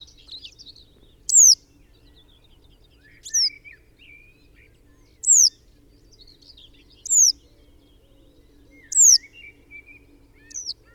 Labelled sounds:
Western Yellow Wagtail (Motacilla flava)
- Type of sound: call, flight call, song
- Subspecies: flavissima
- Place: Ryedale District (near Helperthorpe), North Yorkshire, England, United Kingdom
- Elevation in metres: 80
- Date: 2019-05-14 05:55
- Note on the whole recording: Yellow wagtail song ... call ... not filtered ... parabolic on tripod ... background noise